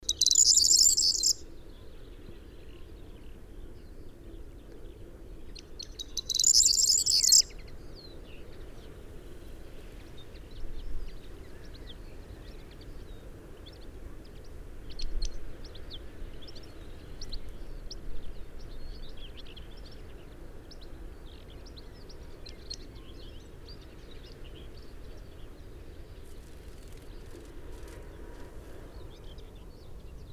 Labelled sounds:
Corn Bunting (Emberiza calandra)
- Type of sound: song
- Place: Ryedale District (near Helperthorpe), North Yorkshire, England, United Kingdom
- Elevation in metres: 80
- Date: 2018-04-26 05:05